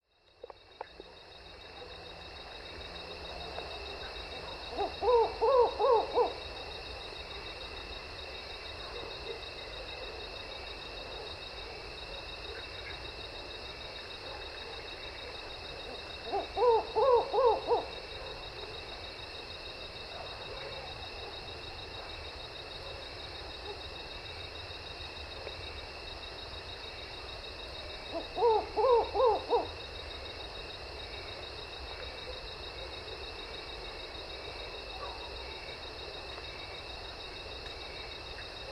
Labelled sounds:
Mottled Owl (Strix virgata)
- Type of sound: song
- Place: Urussanga, Santa Catarina, Brazil
- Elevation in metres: 170
- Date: 2016-05-14 23:30